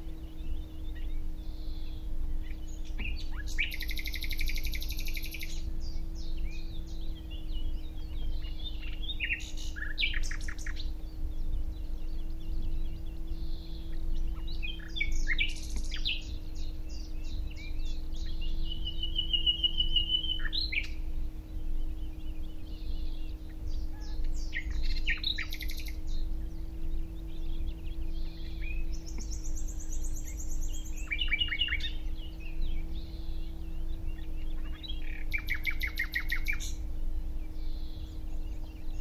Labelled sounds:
Common Nightingale (Luscinia megarhynchos)
- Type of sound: song